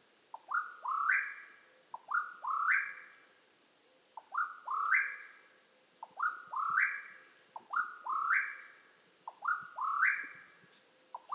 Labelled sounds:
Mexican Whip-poor-will (Antrostomus arizonae)